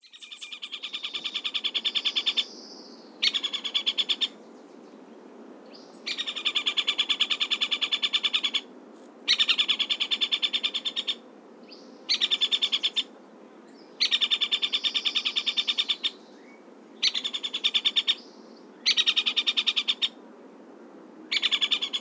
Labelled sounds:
Hairy Woodpecker (Leuconotopicus villosus)
- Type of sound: call
- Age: adult
- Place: Los Osos, Montana de Oro State Park, Coon Creek Trail, California, United States
- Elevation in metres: 50
- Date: 2020-05-21 11:09
- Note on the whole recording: Unusually numerous bouts of "rattle" calls. Bird calling from tree. Can hear it take flight at 4:28.0 .(Sennheiser ME62 omni mic, 24 inch Roché parabola, Marantz PMD 661)